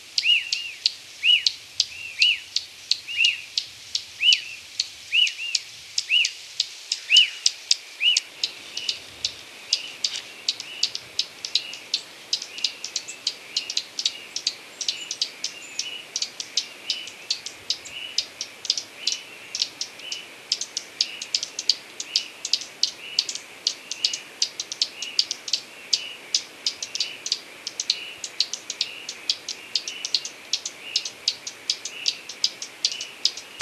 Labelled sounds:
Patagonian Sierra Finch (Phrygilus patagonicus)
- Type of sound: alarm call